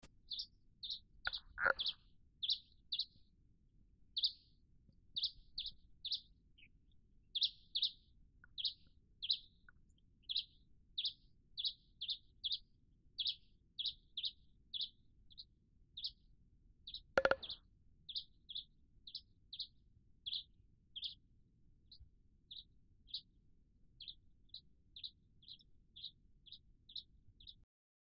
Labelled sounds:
Whistler's Warbler (Phylloscopus whistleri)
- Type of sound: call
- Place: Dehradun, Dehradun, Uttarakhand, India
- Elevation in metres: 600
- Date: 2013-01-02 11:00